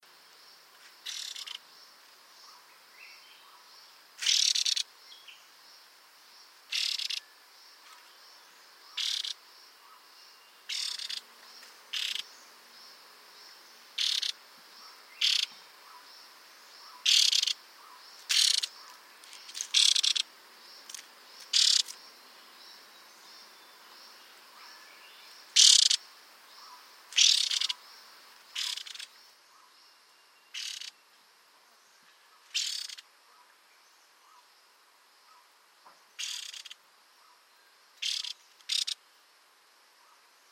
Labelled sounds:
Grey-throated Babbler (Stachyris nigriceps)
- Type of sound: call
- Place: Doi Inthanon National Park, Chiang Mai, Thailand
- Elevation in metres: 1600
- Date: 2015-02-21 09:30